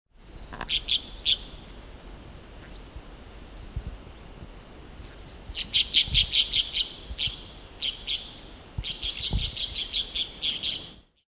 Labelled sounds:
Golden-winged Parakeet (Brotogeris chrysoptera)
- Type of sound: call
- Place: Cristalino Jungle Lodge, Mato Grosso, Brazil
- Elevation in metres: 260
- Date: 2006-07-22